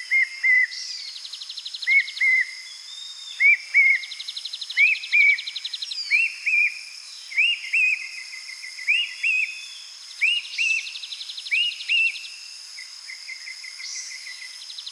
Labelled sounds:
Dark Hawk-Cuckoo (Hierococcyx bocki)
- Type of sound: song